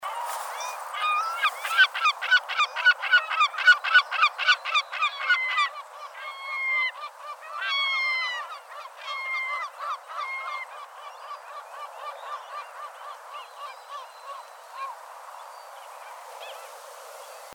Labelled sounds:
Kelp Gull (Larus dominicanus)
- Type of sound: long and short calls
- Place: Ferrymeade Estuary, Christchurch, South Island, New Zealand
- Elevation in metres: 1
- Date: 2010-03-13 15:30